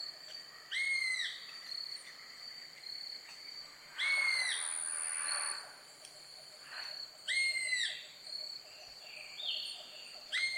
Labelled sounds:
Black-and-yellow Broadbill (Eurylaimus ochromalus)
- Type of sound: call, song
- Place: Taman Negara NP (near Kuala Tahan), Pahang, Malaysia Pennisular, Malaysia
- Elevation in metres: 90
- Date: 2020-02-15 13:00
- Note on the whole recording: song in 0:30 sek (duet?)